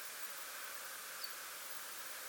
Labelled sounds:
Ortolan Bunting (Emberiza hortulana)
- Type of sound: flight call
- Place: Abcoude, De Ronde Venen, Utrecht, Netherlands
- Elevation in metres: 0
- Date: 2019-09-01 04:30
- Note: Ortolaan